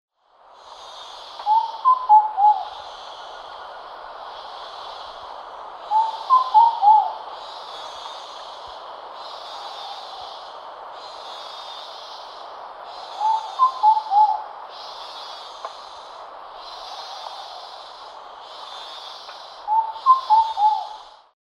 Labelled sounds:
Short-billed Pigeon (Patagioenas nigrirostris)
- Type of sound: song
- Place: Nusagandi NP, Panama
- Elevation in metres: 600
- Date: 1995-04-16 08:00
- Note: ID certainty 100%. (Archiv. tape 27 side A track 29 seq. B)